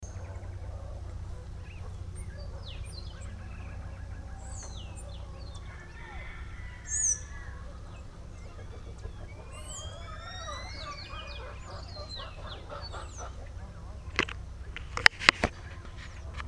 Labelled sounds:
Yellow-winged Tanager (Thraupis abbas)
- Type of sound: call
- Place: Laguna Villa Royal, Caserío La Paz, Honduras
- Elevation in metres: 1000
- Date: 2015-11-22 07:30